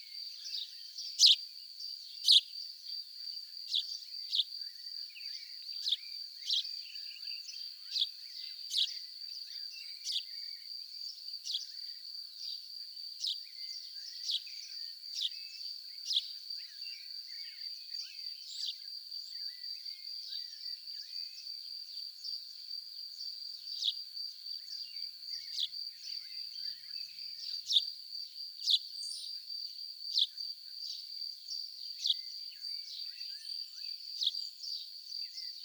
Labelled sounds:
House Sparrow (Passer domesticus)
- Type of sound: call